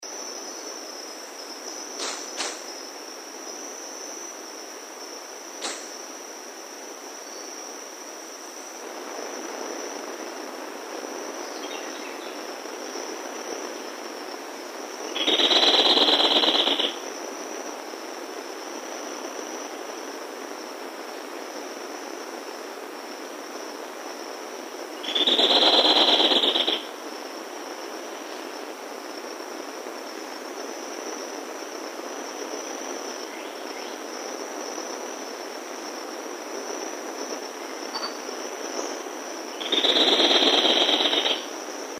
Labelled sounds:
Scalloped Antbird (Myrmoderus ruficauda)
- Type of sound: call, song
- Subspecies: soror
- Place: Murici, Alagoas, Brazil
- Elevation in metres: 110